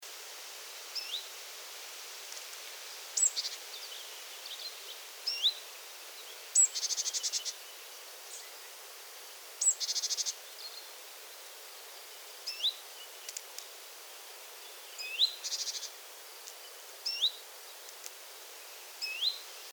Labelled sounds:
Great Tit (Parus major)
- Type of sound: call
- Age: adult
- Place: Gmina Powidz (near Ostrowo), Powiat słupecki, wielkopolskie, Poland
- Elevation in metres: 100
- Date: 2020-06-06 07:00